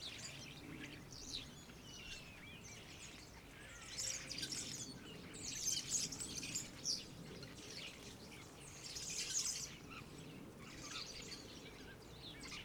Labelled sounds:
Common Starling (Sturnus vulgaris)
- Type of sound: call